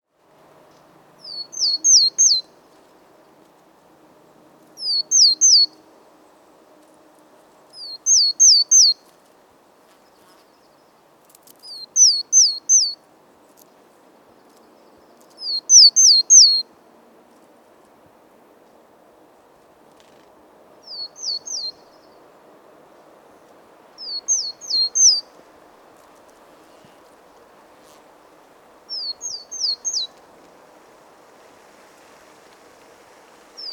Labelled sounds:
Willow Tit (Poecile montanus)
- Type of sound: song
- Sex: male
- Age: adult
- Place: Isaberg, Sweden
- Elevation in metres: 170
- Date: 1998-07-21 20:00